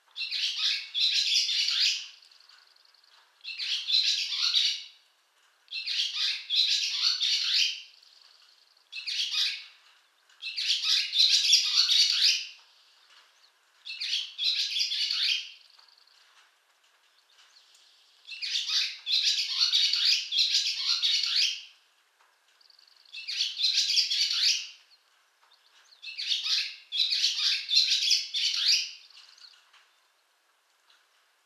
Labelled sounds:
Barn Swallow (Hirundo rustica)
- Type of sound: song